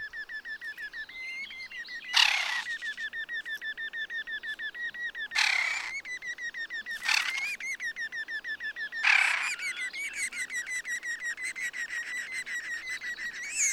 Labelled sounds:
Williamson's Sapsucker (Sphyrapicus thyroideus)